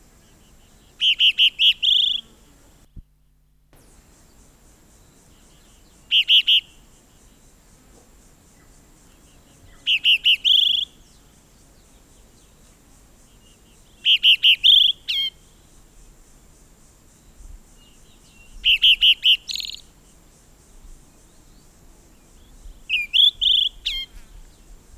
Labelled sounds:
Kurrichane Thrush (Turdus libonyana)
- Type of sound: song